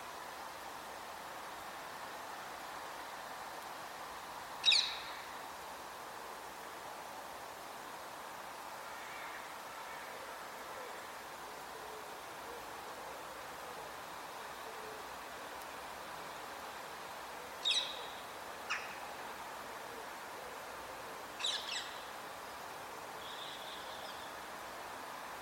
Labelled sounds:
Rose-ringed Parakeet (Psittacula krameri)